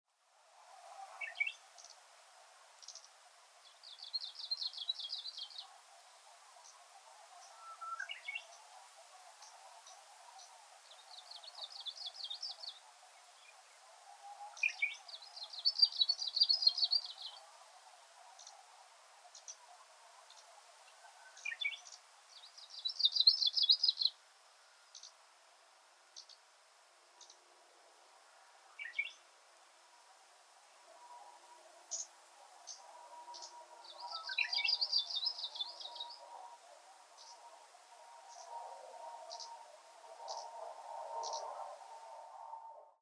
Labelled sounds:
Kamchatka Leaf Warbler (Phylloscopus examinandus)
- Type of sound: call, song
- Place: Cape Nanhui, China
- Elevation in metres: 0
- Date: 2021-05-23 06:30